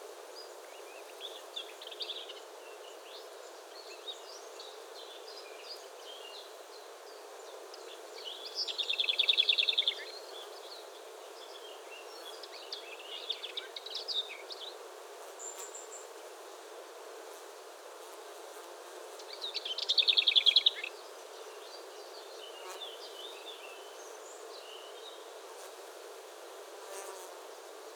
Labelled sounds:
Lesser Whitethroat (Curruca curruca)
- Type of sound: song